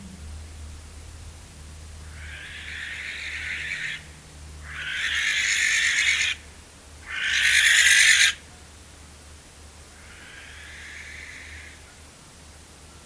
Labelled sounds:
Western Barn Owl (Tyto alba)
- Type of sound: call, flight call, nocturnal flight call
- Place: Flamborough, East Riding of Yorkshire, England, United Kingdom
- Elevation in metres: 50
- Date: 2023-06-05 23:36